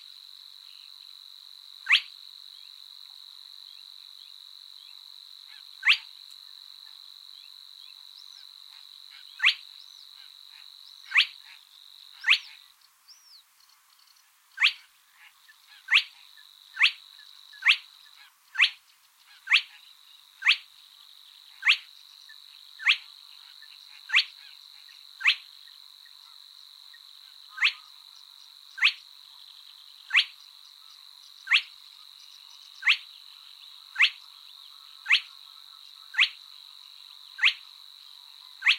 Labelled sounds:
Spotted Crake (Porzana porzana)
- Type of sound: song